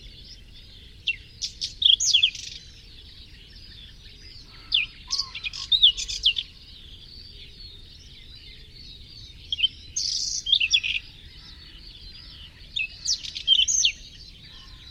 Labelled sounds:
Whinchat (Saxicola rubetra)
- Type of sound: song